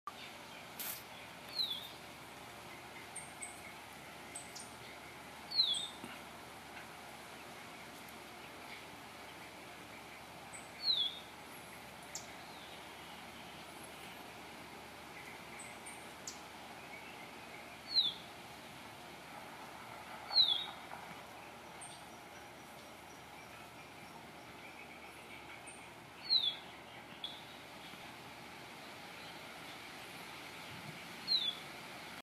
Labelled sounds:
Cuban Oriole (Icterus melanopsis)
- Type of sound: call, song
- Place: Guantanamo Bay Naval Station near Ferry Landing, Cuba
- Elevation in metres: 10
- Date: 2017-03-10 09:34
- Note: recording not modified, bird was singing from a palm tree as it was foraging